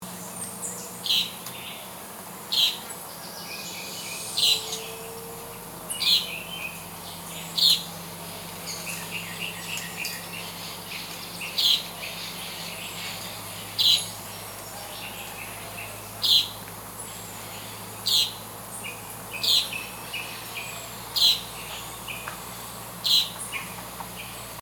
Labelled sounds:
Puerto Rican Tody (Todus mexicanus)
- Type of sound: call
- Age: adult
- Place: Bosque Estatal de Cambalache, Arecibo, Puerto Rico
- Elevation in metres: 30
- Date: 2023-02-15 07:30
- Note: About 10m away